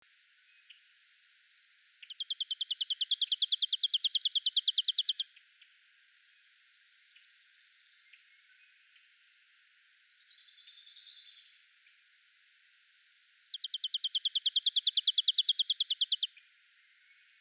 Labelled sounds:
Chipping Sparrow (Spizella passerina)
- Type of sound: song
- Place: Kettle Moraine State Park, South Unit, Waukesha Co., Wisconsin, United States
- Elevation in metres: 270
- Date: 2010-04-17